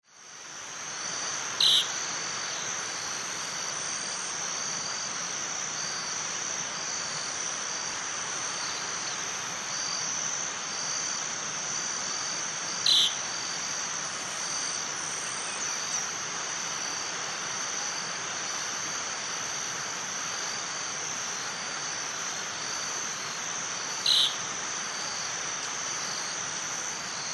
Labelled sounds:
Mottle-backed Elaenia (Elaenia gigas)
- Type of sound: call
- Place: Palanda, Zamora Chinchipe, Ecuador
- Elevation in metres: 1400
- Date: 2016-10-15 09:00